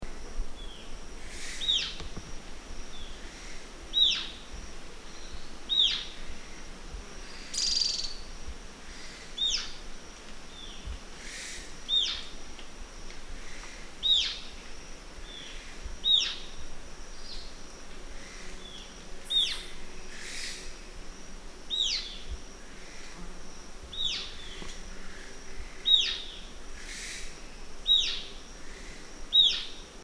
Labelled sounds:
Black-faced Antbird (Myrmoborus myotherinus)
- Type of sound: call
- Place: Comodoro, State of Mato Grosso, Brazil
- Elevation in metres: 550
- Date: 2019-03-13 09:30